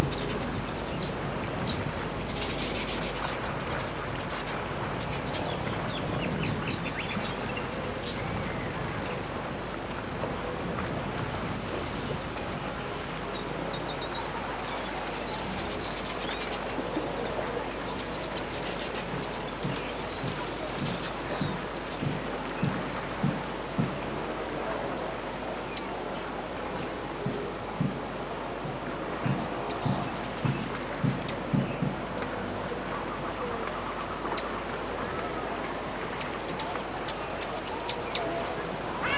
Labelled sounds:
Slender-billed Weaver (Ploceus pelzelni)
- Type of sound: call
- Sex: male
- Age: adult
- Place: West Kolwa (near Kisumu), Kisumu Central, Kisumu County, Kenya
- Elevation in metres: 1100
- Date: 2023-06-06 16:00